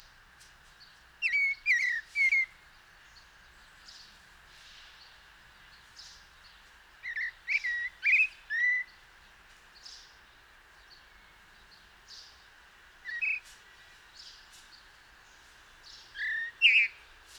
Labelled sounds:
Rufous-backed Thrush (Turdus rufopalliatus)
- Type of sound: song
- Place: Álvaro Obregón (near Ciudad de México), Ciudad de México, Mexico
- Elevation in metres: 2300
- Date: 2018-06-06 08:00
- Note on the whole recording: wildtronics Mono Amplified Tascam DR 05 Audacity aufilter